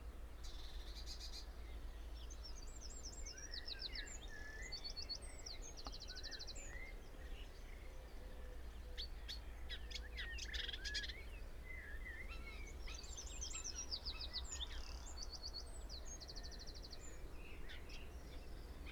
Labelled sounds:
Eurasian Reed Warbler (Acrocephalus scirpaceus)
- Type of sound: song